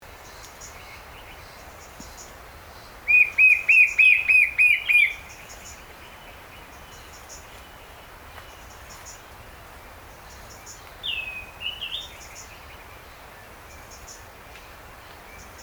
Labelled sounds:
White-shouldered Fire-eye (Pyriglena leucoptera)
- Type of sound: song
- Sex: male
- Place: Red Trail, Reserva Ecologica Guapiaçu, RJ, Brazil
- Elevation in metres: 900
- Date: 2017-11-12 14:30
- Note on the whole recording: About 20ft away in mature Atlantic rain forest/elfin forest